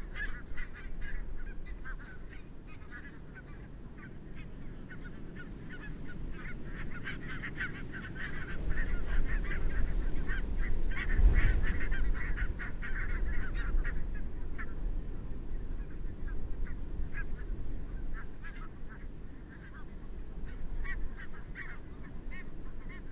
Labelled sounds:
Barnacle Goose (Branta leucopsis)